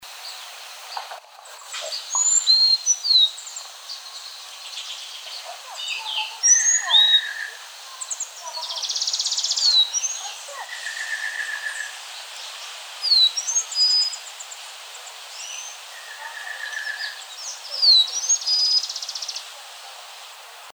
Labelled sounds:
Western Citril (Crithagra frontalis)
- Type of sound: call
- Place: Arusha, Arusha, Tanzania
- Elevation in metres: 1400
- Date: 2011-11-09 16:01
- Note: Habitat: wooded garden and fields